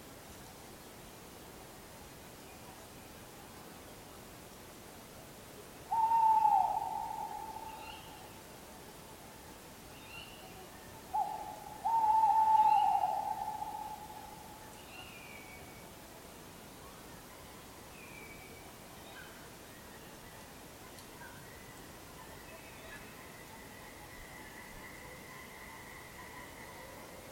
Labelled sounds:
Tawny Owl (Strix aluco)